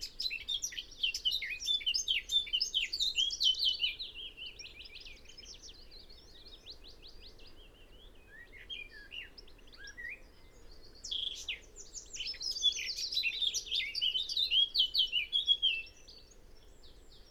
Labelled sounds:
Eurasian Blackcap (Sylvia atricapilla)
- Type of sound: song